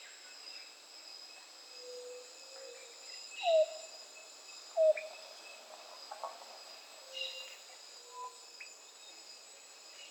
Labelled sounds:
Amazonian Antpitta (Hylopezus berlepschi)
- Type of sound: song